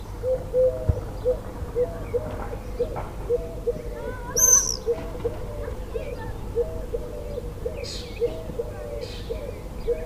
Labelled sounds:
Common Swift (Apus apus)
- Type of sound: call, flight call
- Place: Roosendaal, Roosendaal, Noord-Brabant, Netherlands
- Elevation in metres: 10
- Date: 2021-05-13 14:53